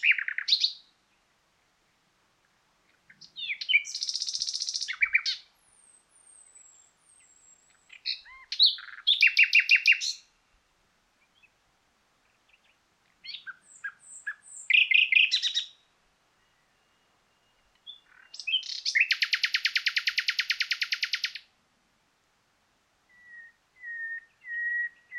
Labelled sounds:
Common Nightingale (Luscinia megarhynchos)
- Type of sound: song